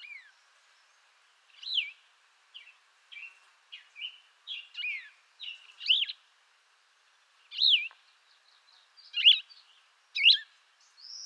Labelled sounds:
Plumbeous Vireo (Vireo plumbeus)